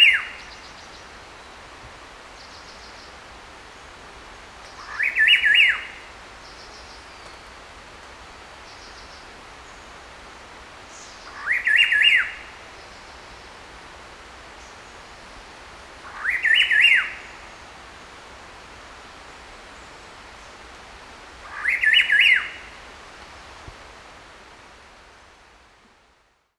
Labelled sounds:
Malayan Laughingthrush (Trochalopteron peninsulae)
- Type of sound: song